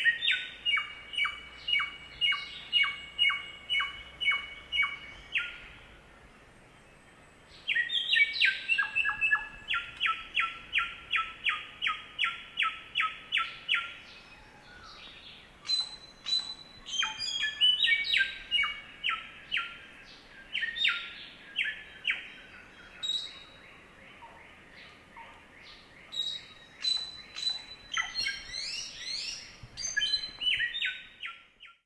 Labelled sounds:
Bare-throated Whistler (Pachycephala nudigula)
- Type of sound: song